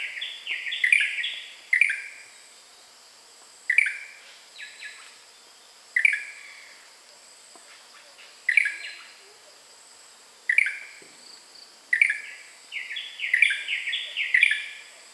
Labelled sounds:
Bronzed Drongo (Dicrurus aeneus)
- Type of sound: call, duet, song
- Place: Porora, India
- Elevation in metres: 50
- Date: 2023-04-26 18:57